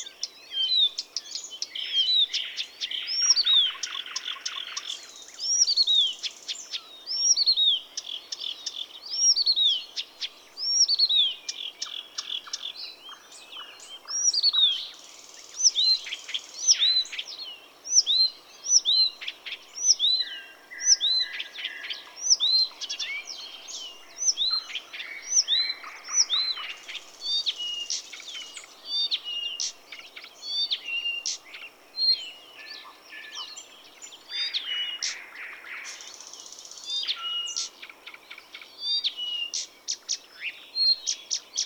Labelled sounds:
Blyth's Reed Warbler (Acrocephalus dumetorum)